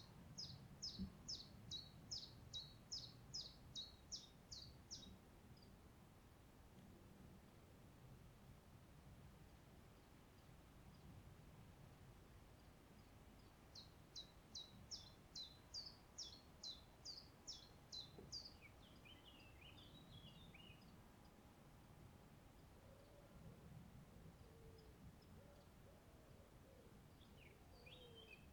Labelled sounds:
Common Chiffchaff (Phylloscopus collybita)